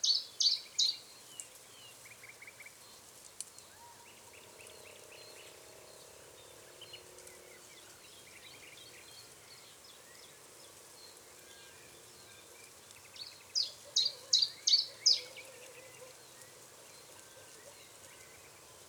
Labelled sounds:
Common Chiffchaff (Phylloscopus collybita)
- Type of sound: song